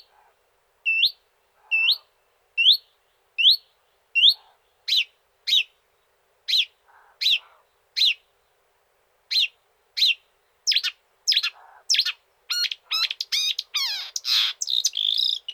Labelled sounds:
Marsh Warbler (Acrocephalus palustris)
- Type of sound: song